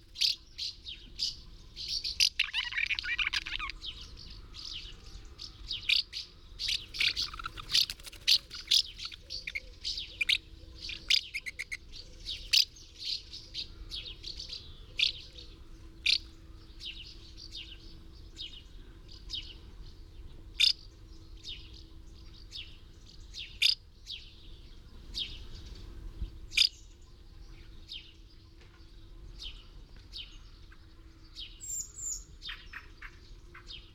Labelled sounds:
Common House Martin (Delichon urbicum)